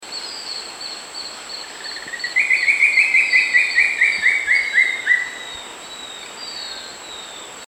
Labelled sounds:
Buff-throated Woodcreeper (Xiphorhynchus guttatus)
- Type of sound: song
- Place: Amajari, State of Roraima, Brazil
- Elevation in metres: 130
- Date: 2019-02-02 07:30